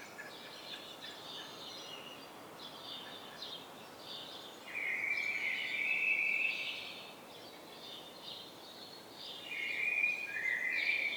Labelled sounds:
Common Blackbird (Turdus merula)
- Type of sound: song